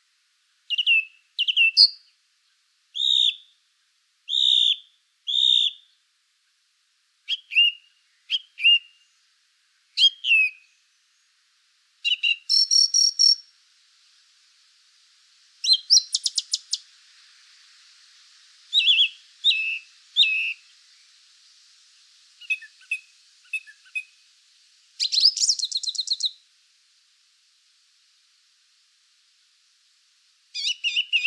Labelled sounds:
Song Thrush (Turdus philomelos)
- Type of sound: song